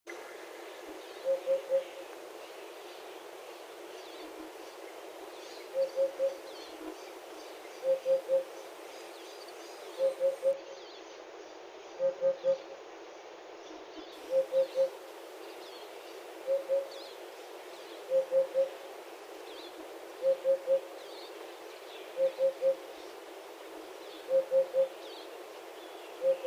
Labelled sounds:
Eurasian Hoopoe (Upupa epops)
- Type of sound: song
- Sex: male
- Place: cerca del pantano de la minilla, sevilla, andalucía, Spain
- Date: 2015-05-27
- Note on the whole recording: El hábitat consiste en bosque mediterráneo de quercíneas y acebuches mezclado con matorral. El suelo es más bien escarpado y hay algunos valles en los que se acumula más la humedad y son de carácter más humbrío. También hay algunos cultivos y la zona está salpicada de construcciones destinadas al ganado, como almacenes, cercados, etc